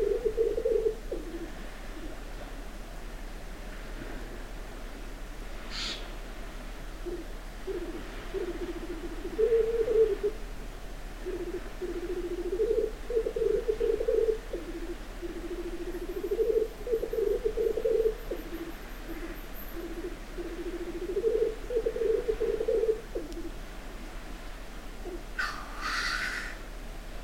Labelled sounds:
Black Grouse (Lyrurus tetrix)